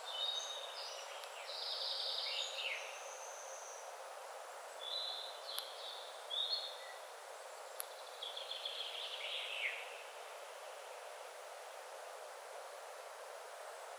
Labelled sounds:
Common Chaffinch (Fringilla coelebs)